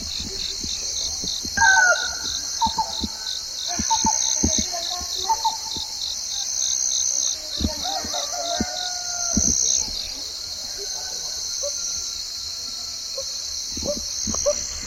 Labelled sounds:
Lesser Coucal (Centropus bengalensis)
- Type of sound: call
- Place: Lore Lindu National Park, Sulawesi, Indonesia
- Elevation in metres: 1900
- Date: 2013-09-28 05:00
- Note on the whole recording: I tried to edit out as much of the close chicken calls as possible. Two birds one close at hand doing the single notes while the distant bird did the song. This was recorded in the village below the park where we were staying